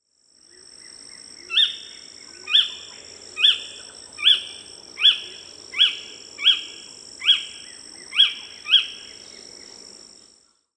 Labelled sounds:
Yellow-spotted Honeyeater (Meliphaga notata)
- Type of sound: song
- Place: Stewart Creek Valley, Queensland, Australia
- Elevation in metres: 20
- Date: 2013-11-21 07:30
- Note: Slower song